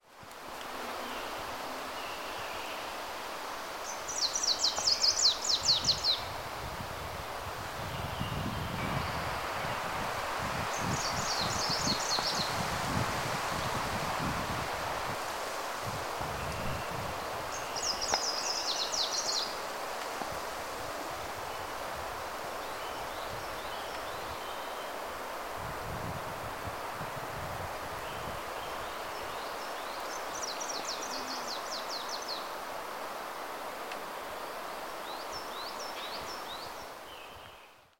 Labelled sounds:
Greenish Warbler (Phylloscopus trochiloides)
- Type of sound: song
- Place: Jerikonmäki, Kirkkonummi, Uusimaa, Finland
- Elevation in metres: 0
- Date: 2019-05-23 13:20